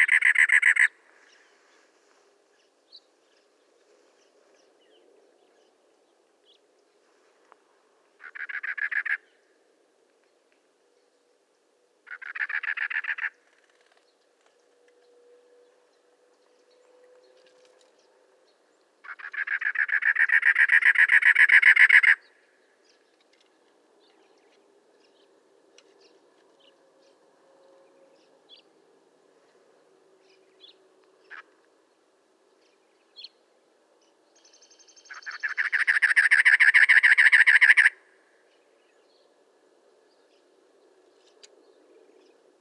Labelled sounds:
Cactus Wren (Campylorhynchus brunneicapillus)